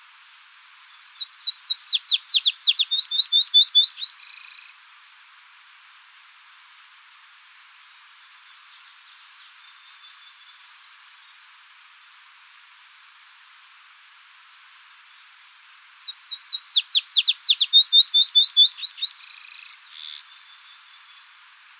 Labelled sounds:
Morelet's Seedeater (Sporophila morelleti)
- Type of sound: song